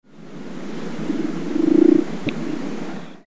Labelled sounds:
Spectacled Tyrant (Hymenops perspicillatus)
- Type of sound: call
- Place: Est La Verdosa, 25 de Mayo, Buenos Aires, Argentina
- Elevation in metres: 25
- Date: 2001-10-20